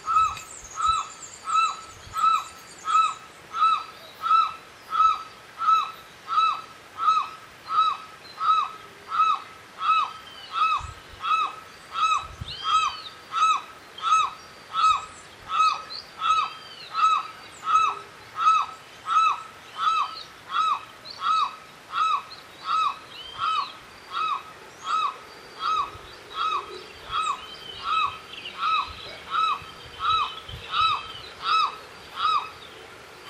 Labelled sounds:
Limpkin (Aramus guarauna)
- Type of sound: song